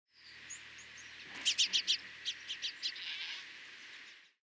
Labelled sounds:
Yellow-throated Seedeater (Crithagra flavigula)
- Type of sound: call
- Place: Melka Ghebdu, Ethiopia
- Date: 2015-12-03 9:30